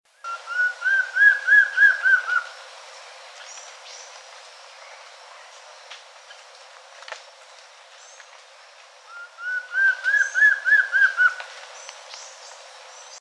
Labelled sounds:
Plumbeous Antvireo (Dysithamnus plumbeus)
- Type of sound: song
- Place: Reserva Sooretama, Espirito Santo, Brazil
- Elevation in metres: 80
- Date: 2004-09-10 00:00